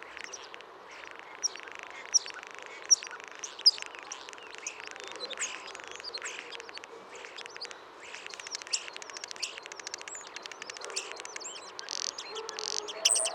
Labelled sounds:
Spotless Starling (Sturnus unicolor)
- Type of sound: song